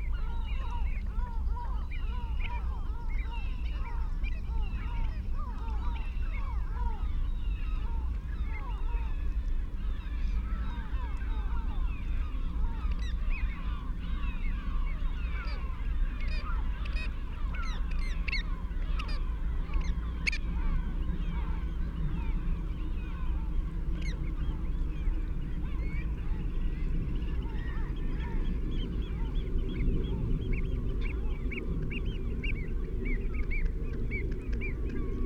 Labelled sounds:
Black-headed Gull (Chroicocephalus ridibundus)
- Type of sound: call